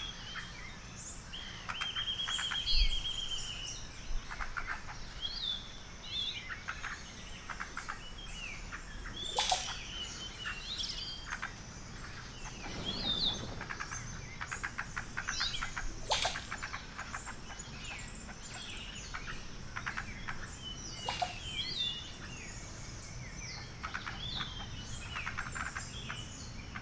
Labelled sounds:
Chestnut-headed Oropendola (Psarocolius wagleri)